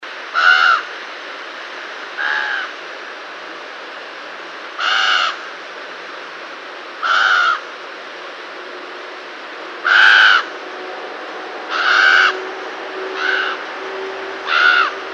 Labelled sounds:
Northern Raven (Corvus corax)
- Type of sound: call
- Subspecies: principalis
- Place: Robson River Campground, Mt. Robson Provincial Park, British Columbia, Canada
- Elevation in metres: 800
- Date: 2014-06-26 12:25
- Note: juveniles (3), fledged, part of family group, Mt. Robson River Campground, and a river runs through the recording